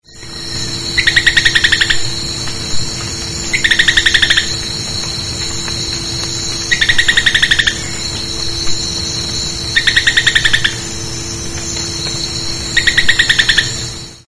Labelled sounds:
White-eyed Tody-Tyrant (Hemitriccus zosterops)
- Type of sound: song
- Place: Jau National Park, Amazonas State, Brazil
- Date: 2007-03-30 08:30